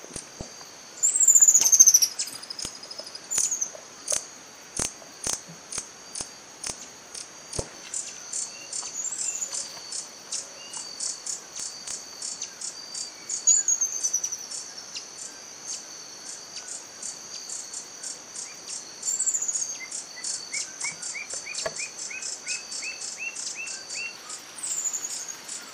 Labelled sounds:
Glittering-throated Emerald (Chionomesa fimbriata)
- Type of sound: call, song
- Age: adult
- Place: Santa Rita do Novo Destino, Goiás, Chácara Jayrson, Brazil
- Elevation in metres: 500
- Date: 2020-06-23 9:37